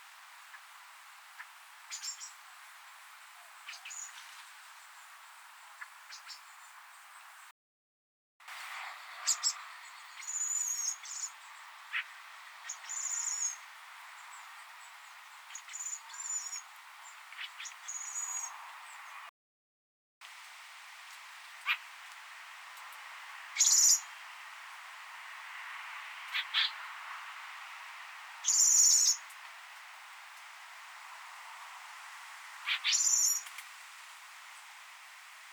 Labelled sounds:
Fieldfare (Turdus pilaris)
- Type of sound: call